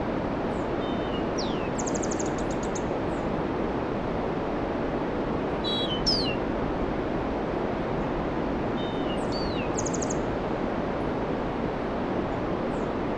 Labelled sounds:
Black-and-white Seedeater (Sporophila luctuosa)
- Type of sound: duet